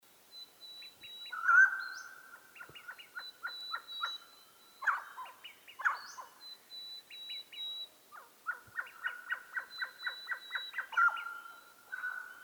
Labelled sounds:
Mountain Quail (Oreortyx pictus)
- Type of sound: call, song
- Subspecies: confinis
- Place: La Corona Arriba, Sierra San Pedro Martir, Baja California, Mexico
- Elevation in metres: 2400
- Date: 2006-05-11
- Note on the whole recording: 4th cut, excited interactions of multiple birds, split from 3rd cut